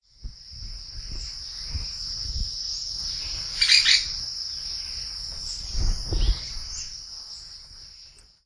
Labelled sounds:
Philippine Pygmy Woodpecker (Yungipicus maculatus)
- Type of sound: call
- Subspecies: fulvifasciatus
- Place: Mount Apo, Davao City, Davao del Sur, Davao Region, Philippines
- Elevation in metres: 1200
- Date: 2014-03-03 15:30